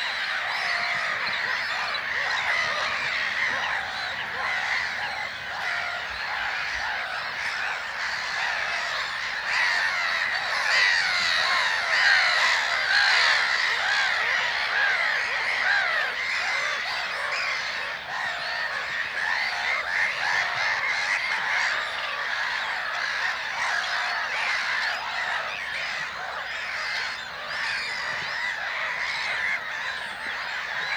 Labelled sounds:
Black-headed Gull (Chroicocephalus ridibundus)
- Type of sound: call